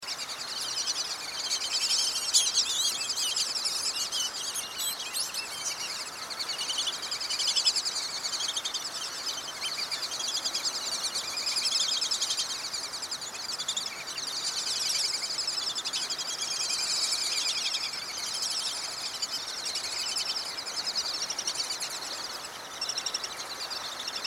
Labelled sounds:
Black-bellied Whistling Duck (Dendrocygna autumnalis)
- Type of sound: call
- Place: Leonabelle Turnbull Birding Center, Port Aransas Nature Preserve, Nueces County, Texas, United States
- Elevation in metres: 0
- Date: 2014-11-24 07:20
- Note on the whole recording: Around 20-30 birds calling loudly in wetlands right along boardwalk. Also present along boardwalk, among others: Nutria, Roseate Spoonbill and American White Ibis. Recorded with internal microphone of Edirol R09-HR in very windy conditions